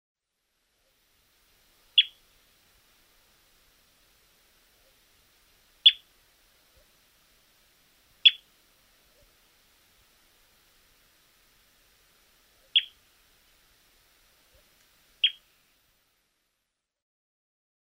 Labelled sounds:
Small-billed Elaenia (Elaenia parvirostris)
- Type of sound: call
- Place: Estancia El Potrero (alrededores Puerto Unzue), Gualeguaychu, Entre Rios, Argentina